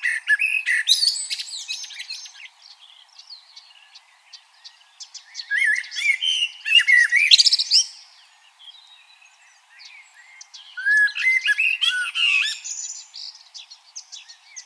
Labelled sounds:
Common Blackbird (Turdus merula)
- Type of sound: song